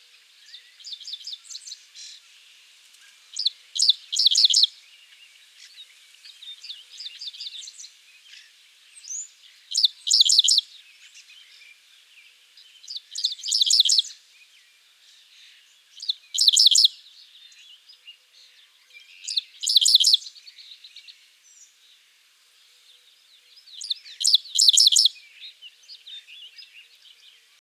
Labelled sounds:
Dickcissel (Spiza americana)
- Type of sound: song